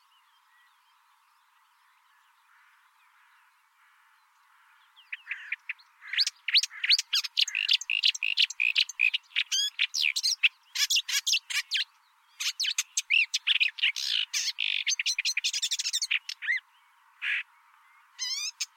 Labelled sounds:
Marsh Warbler (Acrocephalus palustris)
- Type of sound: song